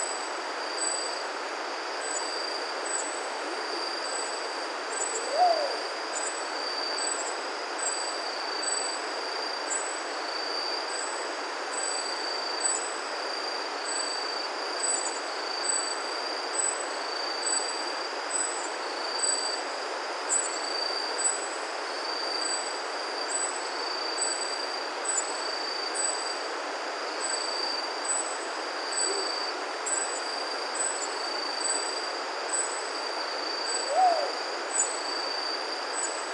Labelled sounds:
African Wood Owl (Strix woodfordii)
- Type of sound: call